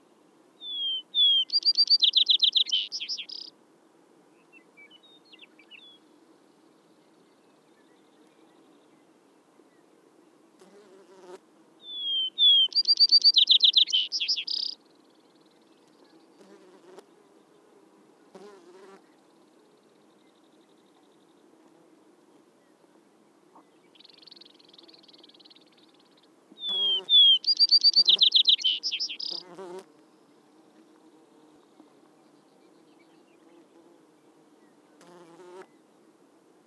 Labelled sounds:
Vesper Sparrow (Pooecetes gramineus)
- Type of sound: song